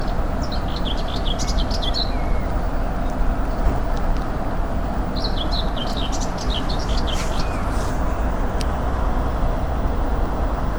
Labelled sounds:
Common Whitethroat (Curruca communis)
- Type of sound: song
- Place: Netherlands Laan van NOI, Voorburg, Zuid-Holland, Netherlands
- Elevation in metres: 0
- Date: 2012-05-08 07:30